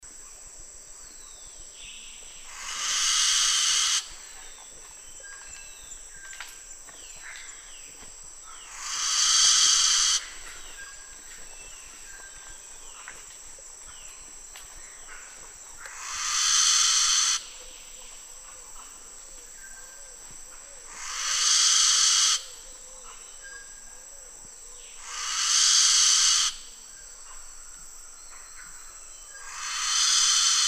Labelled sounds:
Tan-capped Catbird (Ailuroedus geislerorum)
- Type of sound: song
- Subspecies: geislerorum
- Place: Nimbokrang, Papua, New Guinea, Indonesia
- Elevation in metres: 120
- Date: 2009-07-08 10:00